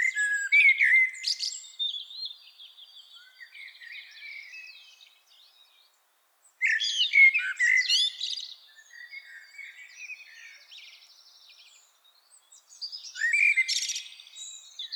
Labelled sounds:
Common Blackbird (Turdus merula)
- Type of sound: dawn song